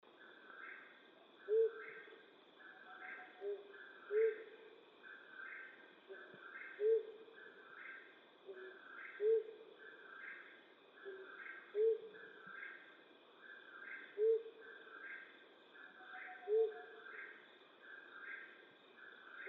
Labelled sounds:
Flammulated Owl (Psiloscops flammeolus)
- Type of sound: song
- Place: Rucker Canyon, Chiricahua Mountains, United States
- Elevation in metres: 1800
- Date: 2015-05-30 20:29
- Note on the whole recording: again, not sure if this is No 2, 2nd, or No 1, 4th; in any event, another bird is calling off to the side (perhaps female); there were two pairs, but eventually lost track in the border area